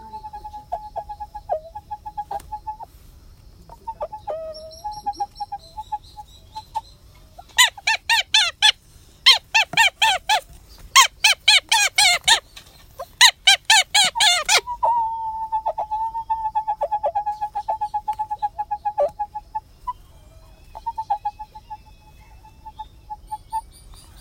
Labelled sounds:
White-necked Petrel (Pterodroma cervicalis)
- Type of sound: call